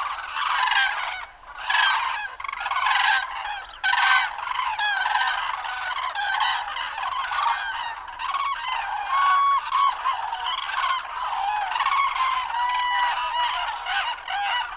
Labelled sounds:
Common Crane (Grus grus)
- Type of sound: call